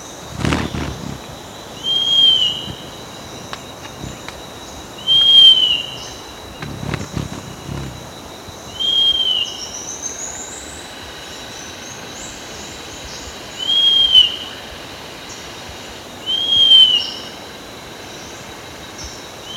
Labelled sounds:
Tawny-crowned Greenlet (Tunchiornis ochraceiceps)
- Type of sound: song